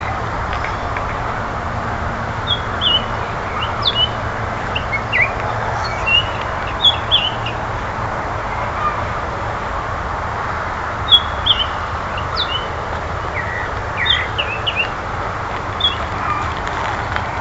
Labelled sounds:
Yellow Oriole (Icterus nigrogularis)
- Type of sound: song
- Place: Jiménez, Lara, Venezuela
- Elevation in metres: 700
- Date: 2011-03-17 08:30